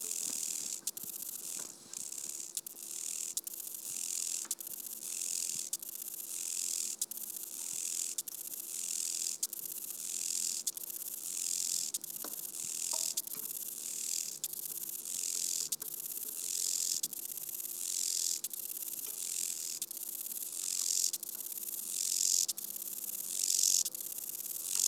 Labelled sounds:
Lesser Marsh Grasshopper (Chorthippus albomarginatus)
- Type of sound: courtship song
- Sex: male
- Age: adult
- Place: laboratory breeding at the RWTH Aachen (origin of specimens: Germany), Germany
- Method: studio recording